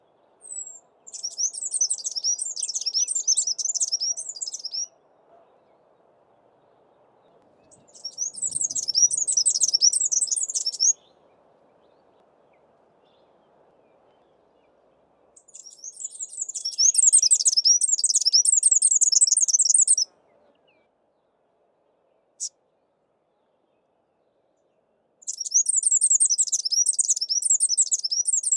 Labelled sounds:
Southern Double-collared Sunbird (Cinnyris chalybeus)
- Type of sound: song
- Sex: male
- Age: adult
- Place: Makana Local Municipality (near Makhanda), Western District, Eastern Cape, South Africa
- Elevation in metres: 600
- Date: 2021-11-06 09:00
- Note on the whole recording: Male sunbird seen singing from a branch in a Kiepersol tree on the edge of a cliff in the early morning in late spring